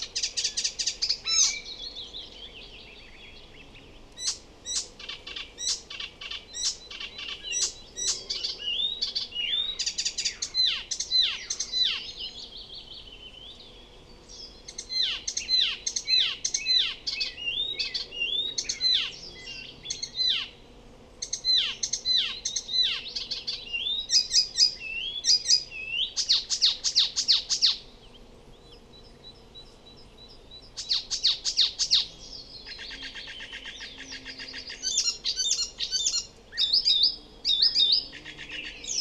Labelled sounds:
Icterine Warbler (Hippolais icterina)
- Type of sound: song